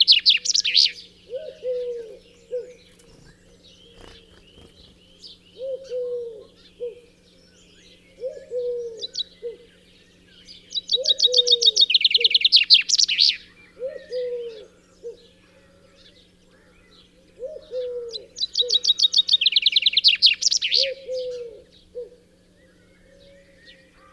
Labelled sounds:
Common Chaffinch (Fringilla coelebs)
- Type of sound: song